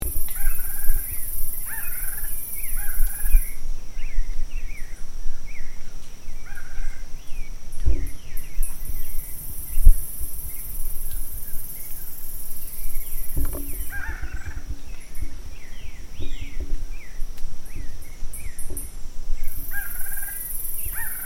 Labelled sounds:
Black-crowned Antshrike (Thamnophilus atrinucha)
- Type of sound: alarm call
- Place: Sabanalarga, Antioquia, Colombia
- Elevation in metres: 1000
- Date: 2017-06-14 17:30
- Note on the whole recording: Same breeding pair as XC403247. But in this case female also calling